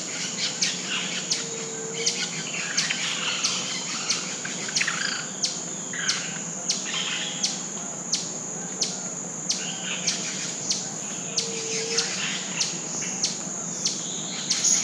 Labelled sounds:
Green-throated Mango (Anthracothorax viridigula)
- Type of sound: call